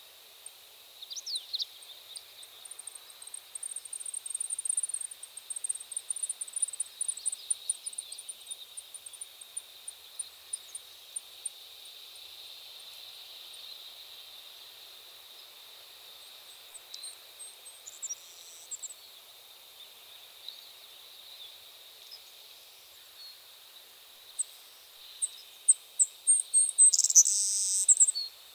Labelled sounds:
Savannah Sparrow (Passerculus sandwichensis)